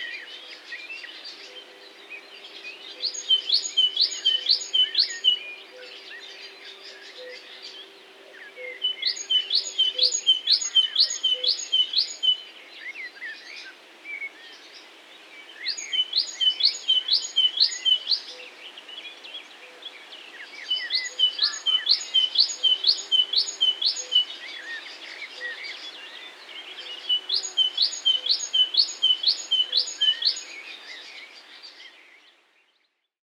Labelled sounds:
Great Tit (Parus major)
- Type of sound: song